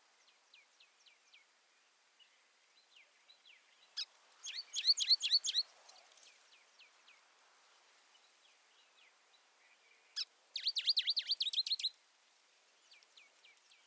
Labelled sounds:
Canyon Towhee (Melozone fusca)
- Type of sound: song